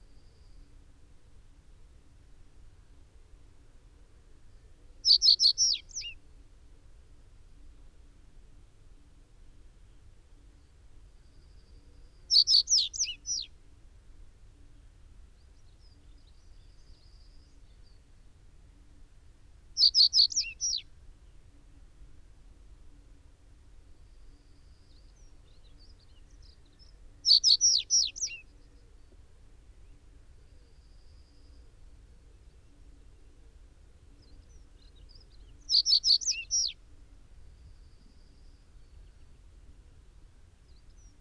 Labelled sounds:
Common Reed Bunting (Emberiza schoeniclus)
- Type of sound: song